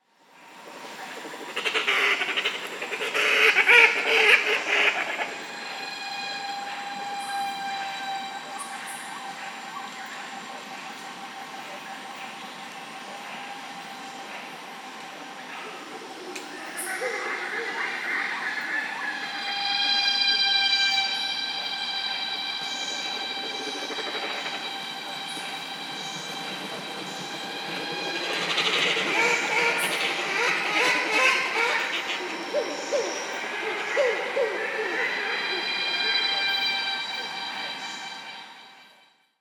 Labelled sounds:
White-crowned Hornbill (Berenicornis comatus)
- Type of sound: call, song
- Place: Trail to Krung Ching Waterfall, Khao Luang National Park, Thailand
- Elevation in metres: 300
- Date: 2016-04-20 18:30